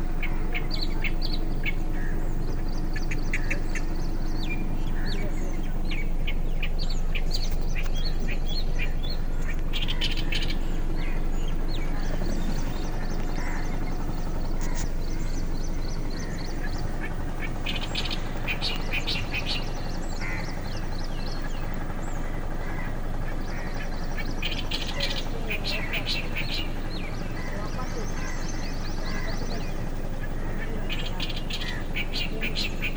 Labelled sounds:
Clamorous Reed Warbler (Acrocephalus stentoreus)
- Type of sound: song